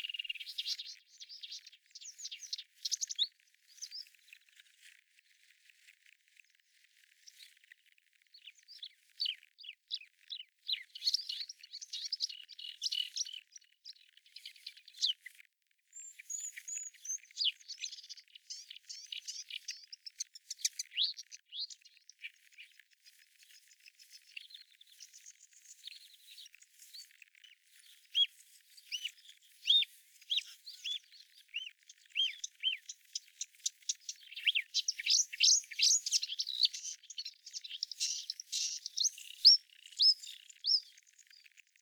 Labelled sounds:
Marsh Warbler (Acrocephalus palustris)
- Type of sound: song